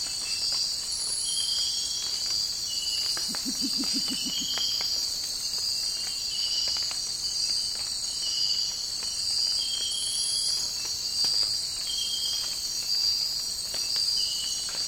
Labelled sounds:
Spectacled Owl (Pulsatrix perspicillata)